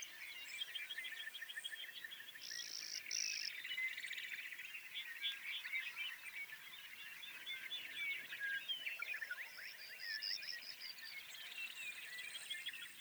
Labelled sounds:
Lark Bunting (Calamospiza melanocorys)